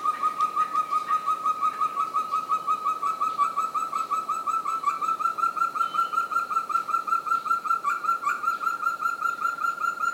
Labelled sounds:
Schwartz's Antthrush (Chamaeza turdina)
- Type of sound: song